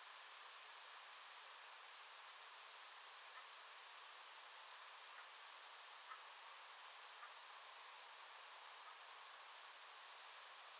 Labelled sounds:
Brant Goose (Branta bernicla)
- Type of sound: nocturnal flight call